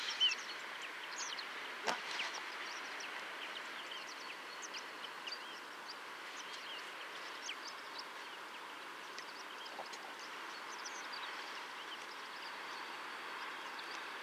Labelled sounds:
Tree Pipit (Anthus trivialis)
- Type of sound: flight call
- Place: Lège-Cap-Ferret, Gironde, Nouvelle-Aquitaine, France
- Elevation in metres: 10
- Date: 2018-10-17 08:30